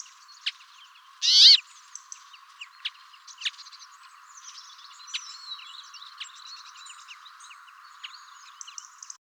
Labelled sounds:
Brambling (Fringilla montifringilla)
- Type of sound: flight call
- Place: Forêt de Fontainebleau (near Fontainebleau), Seine-et-Marne, Île-de-France, France
- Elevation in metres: 150
- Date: 2019-10-12 08:40